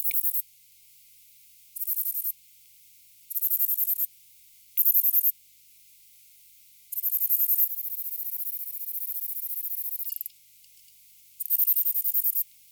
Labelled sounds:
Catalan Saddle Bush-cricket (Sorapagus catalaunicus)
- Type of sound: km suedl. Puigcerda ? calling song
- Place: Lerida, Greixa, Spain
- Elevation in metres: 15
- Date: 1979-09-10 12:00